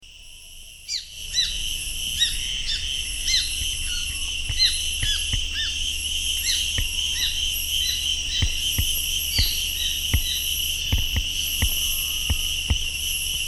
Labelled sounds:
Palau Fantail (Rhipidura lepida)
- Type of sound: call
- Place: near Point Mgeremdiu, Rock Islands, Palau
- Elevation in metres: 10